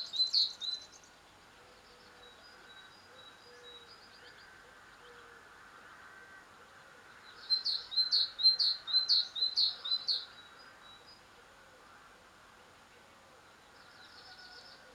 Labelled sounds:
Great Tit (Parus major)
- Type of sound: song